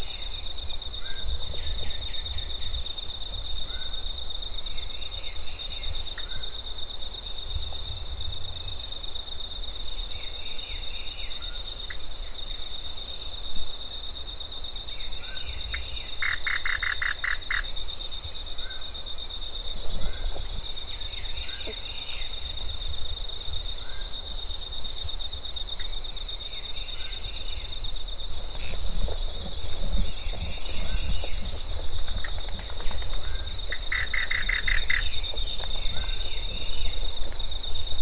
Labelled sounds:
Ochre-faced Tody-Flycatcher (Poecilotriccus plumbeiceps)
- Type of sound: song